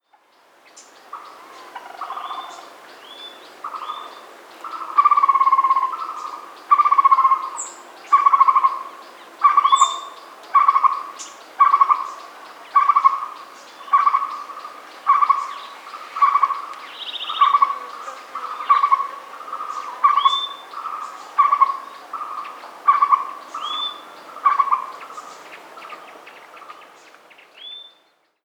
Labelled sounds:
Blue-throated Barbet (Psilopogon asiaticus)
- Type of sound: song
- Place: Phu Chi Dao, Wiang Kaen District, Chiang Rai, Thailand
- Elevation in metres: 1500
- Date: 2022-12-10 16:15
- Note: Unknown plaintive whistle throughout and trill at 0:17